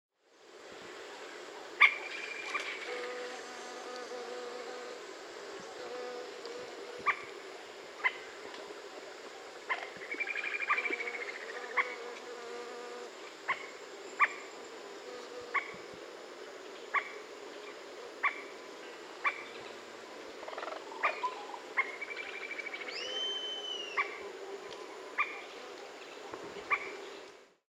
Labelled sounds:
Pompadour Cotinga (Xipholena punicea)
- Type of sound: call
- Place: Mozeskreek area, W Suriname, Suriname
- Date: 2014-03-12 11:00